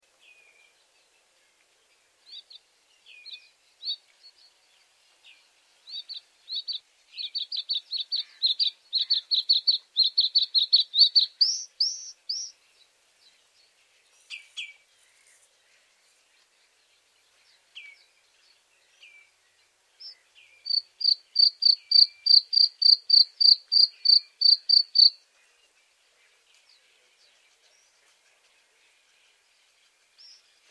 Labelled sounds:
Bluethroat (Luscinia svecica)
- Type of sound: song
- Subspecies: cyanecula
- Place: Welney, United Kingdom
- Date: 2010-05-15